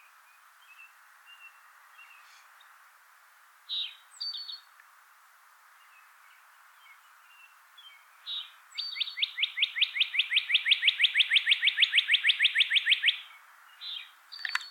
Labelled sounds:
Eastern Towhee (Pipilo erythrophthalmus)
- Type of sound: call